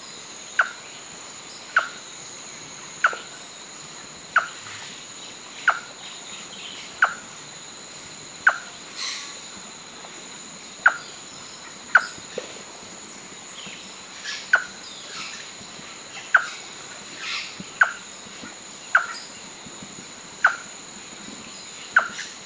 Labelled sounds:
Black-headed Trogon (Trogon melanocephalus)
- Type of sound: call